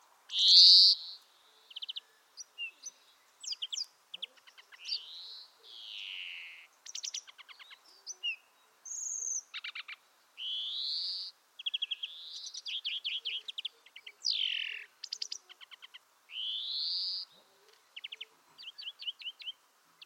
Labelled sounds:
European Greenfinch (Chloris chloris)
- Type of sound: call, song
- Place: Straumsbukta SNI, Norway
- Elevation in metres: 10
- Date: 2015-04-12 07:30
- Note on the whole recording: Telinga on tripod, Zoom H6. This recording has been duplicated, similar to XC235575